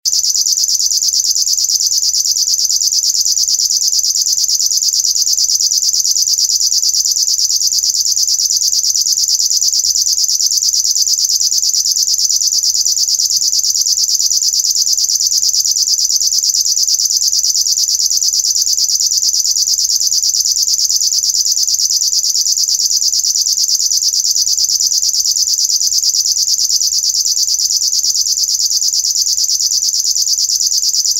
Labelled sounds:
River Warbler (Locustella fluviatilis)
- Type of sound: call
- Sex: male
- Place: Stenholdts Indelukke, Gribskov, Denmark
- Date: 2009-06-23